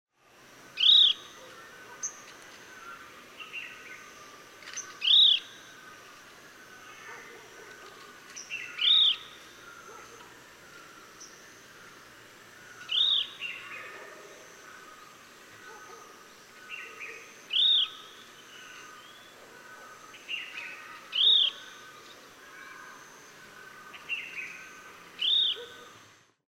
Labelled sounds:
Chestnut-bellied Nuthatch (Sitta cinnamoventris)
- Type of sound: call
- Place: Baijnath, Uttarakhand, India
- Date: 2019-04-15 17:00